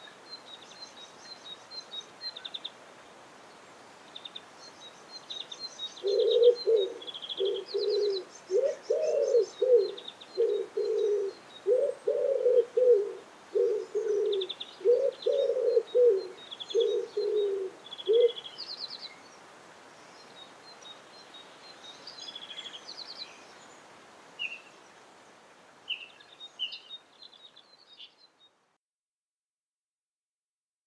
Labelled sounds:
Common Wood Pigeon (Columba palumbus)
- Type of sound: song